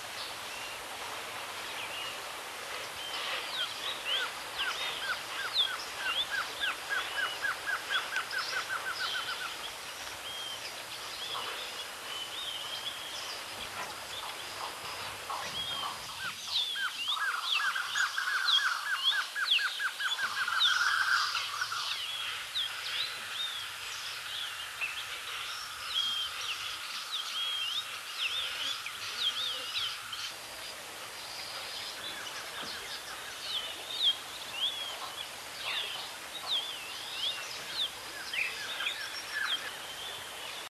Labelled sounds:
Crimson-fronted Cardinal (Paroaria baeri)
- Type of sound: song